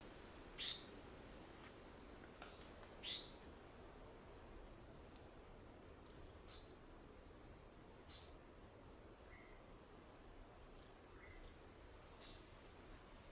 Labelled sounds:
Black-cheeked Gnateater (Conopophaga melanops)
- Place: Peruíbe, Peruíbe, São Paulo, Brazil
- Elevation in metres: 20
- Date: 2021-01-05 09:30